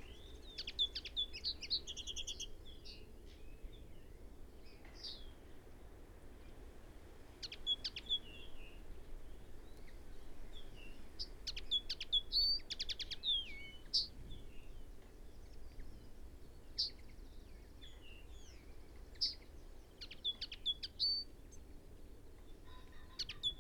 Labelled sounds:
Common Linnet (Linaria cannabina)
- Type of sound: song